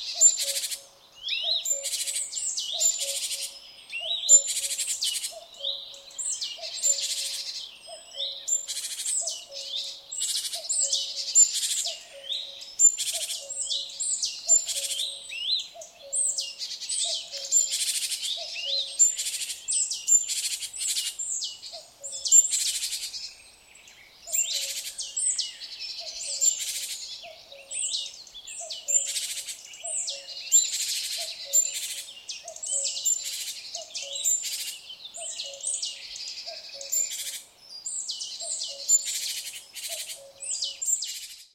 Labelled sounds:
Great Tit (Parus major)
- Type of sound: alarm call